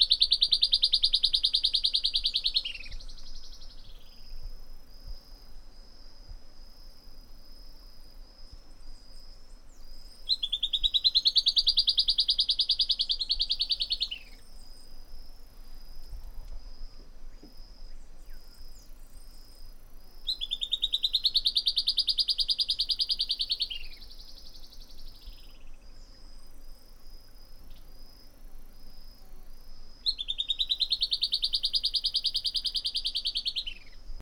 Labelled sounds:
Silvered Antbird (Sclateria naevia)
- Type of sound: song